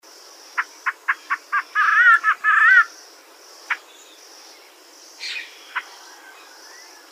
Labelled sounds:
Varzea Thrush (Turdus sanchezorum)
- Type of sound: call
- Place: Quistacocha, Loreto, Peru
- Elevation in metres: 150
- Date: 2009-12-27 08:30